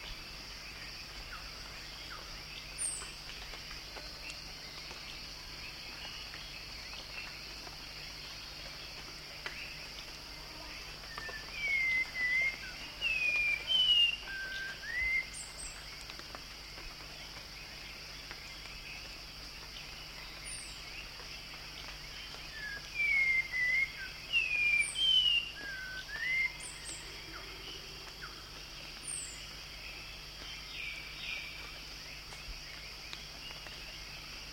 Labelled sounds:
Spot-winged Thrush (Geokichla spiloptera)
- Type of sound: song